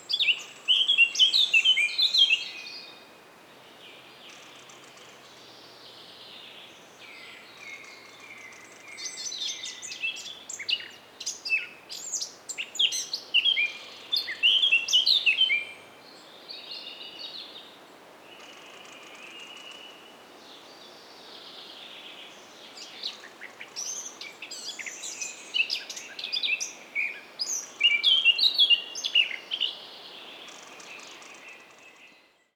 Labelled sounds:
Eurasian Blackcap (Sylvia atricapilla)
- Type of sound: song